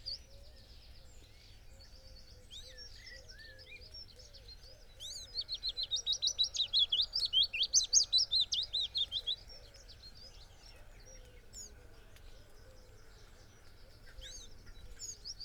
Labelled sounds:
Willow Warbler (Phylloscopus trochilus)